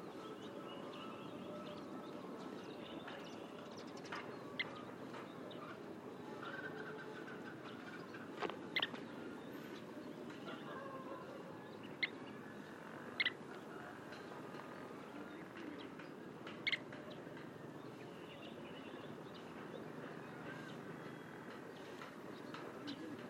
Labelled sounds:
Javan Plover (Charadrius javanicus)
- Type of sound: call